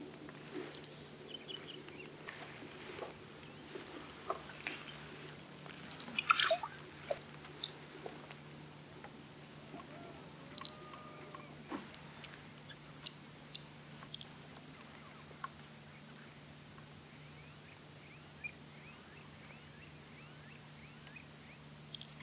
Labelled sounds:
White-headed Marsh Tyrant (Arundinicola leucocephala)
- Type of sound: song
- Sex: male
- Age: adult
- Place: Santa Rita do Novo Destino, Goiás, Chácara Jayrson, Brazil
- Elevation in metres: 500
- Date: 2020-07-23 8:03